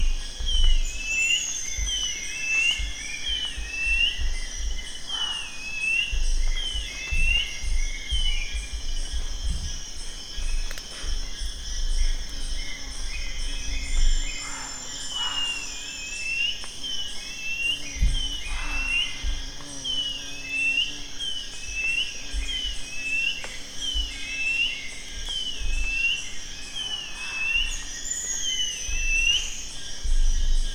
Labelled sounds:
Cinereous Mourner (Laniocera hypopyrra)
- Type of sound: song
- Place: Manu Wildlife Centre, Madre de Dios, Peru
- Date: 2006-08-06
- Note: track T919. Habitat: Terra Firme. Weather: Clear, humid. Id-ed by: Voice. Sex of main vocalizer: ?. Number vocalizing: 1